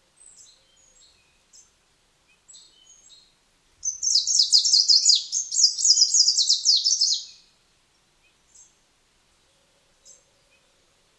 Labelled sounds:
Greenish Warbler (Phylloscopus trochiloides)
- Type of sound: song